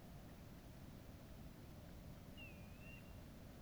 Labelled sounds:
Grey Plover (Pluvialis squatarola)
- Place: Vila Franca de Xira (near Portas do Mouchão da Cabra), Vila Franca de Xira, Lisboa, Portugal
- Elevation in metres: 10
- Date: 2020-11-17 02:00